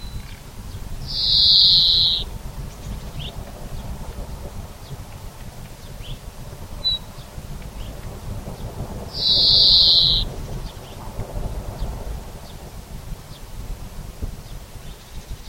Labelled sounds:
European Greenfinch (Chloris chloris)
- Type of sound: call